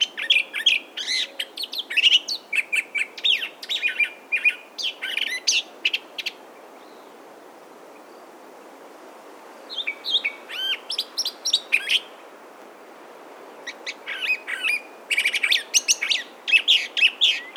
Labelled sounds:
Curve-billed Thrasher (Toxostoma curvirostre)
- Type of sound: song